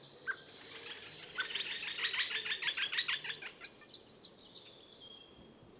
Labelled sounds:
Middle Spotted Woodpecker (Dendrocoptes medius)
- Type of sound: alarm call, call, interaction calls
- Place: Saint-Pierre, Jura, Bourgogne-Franche-Comté, France
- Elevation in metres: 900
- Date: 2021-04-01 19:00